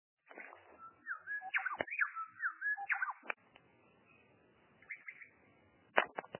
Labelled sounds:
Whiskered Wren (Pheugopedius mystacalis)
- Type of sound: song
- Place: Baruta (near Caracas), Baruta, Miranda, Venezuela
- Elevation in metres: 1200
- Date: 2016-11-14 09:00
- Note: Forest border. Hidden in low vegetation, about a meter above the ground